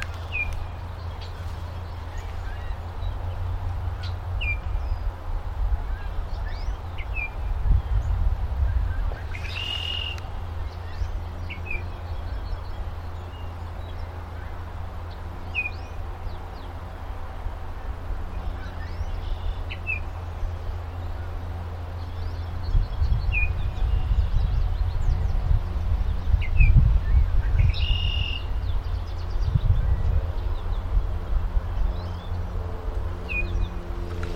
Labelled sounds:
Baltimore Oriole (Icterus galbula)